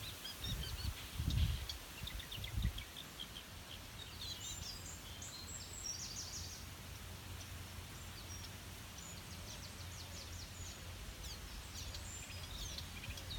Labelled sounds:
Marsh Warbler (Acrocephalus palustris)